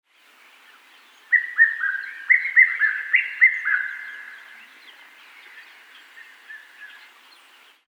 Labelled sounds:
Red-chested Cuckoo (Cuculus solitarius)
- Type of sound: call
- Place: Udekwa ranger station, Iringa, Tanzania
- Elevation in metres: 1100
- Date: 2011-10-28 06:06
- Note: Bird unseen calling once, presumably from Acacia trees in dry savannah. Another individual responding from afar